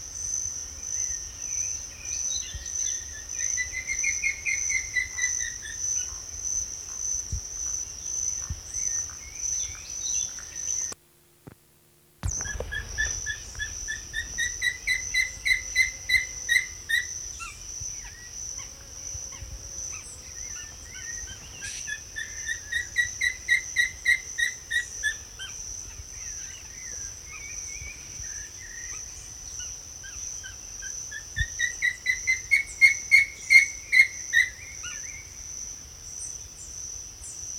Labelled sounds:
Cocoa Woodcreeper (Xiphorhynchus susurrans)
- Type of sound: song